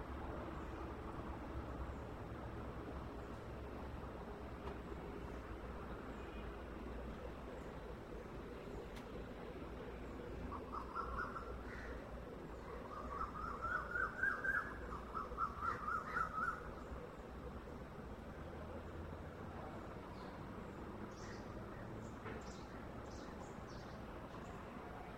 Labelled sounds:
Asian Koel (Eudynamys scolopaceus)
- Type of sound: song